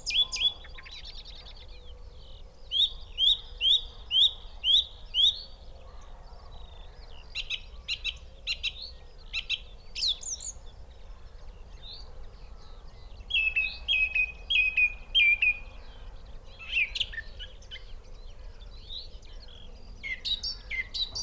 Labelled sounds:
Song Thrush (Turdus philomelos)
- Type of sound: song